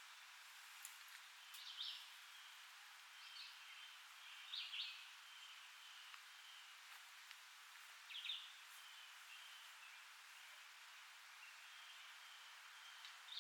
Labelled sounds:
Red-eyed Vireo (Vireo olivaceus)
- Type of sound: song
- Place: Fort Collins, Larimer County, Colorado, United States
- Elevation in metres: 1600
- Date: 2016-06-02 07:30
- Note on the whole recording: Singing from a concealed perch high in cottonwood tree in riparian habitat along irrigation canal in high-density residential neighborhood